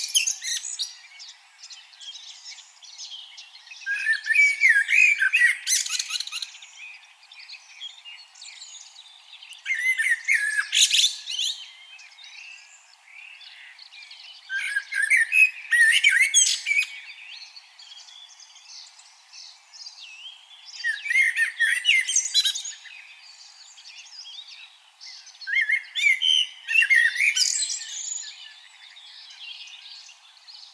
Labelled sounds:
Common Blackbird (Turdus merula)
- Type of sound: song